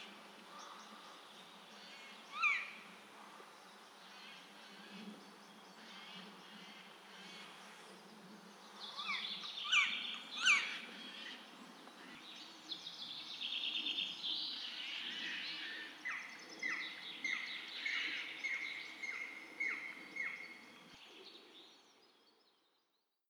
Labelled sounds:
Black Woodpecker (Dryocopus martius)
- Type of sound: song